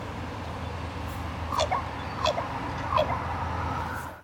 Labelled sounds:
Northern Raven (Corvus corax)
- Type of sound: call
- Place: Port Townsend, Jefferson County, Washington, United States
- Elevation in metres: 20
- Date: 2021-01-15 15:30
- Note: unusual call